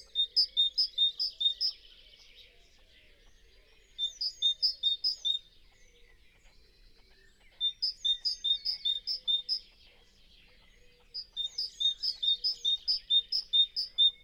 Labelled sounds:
Great Tit (Parus major)
- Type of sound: song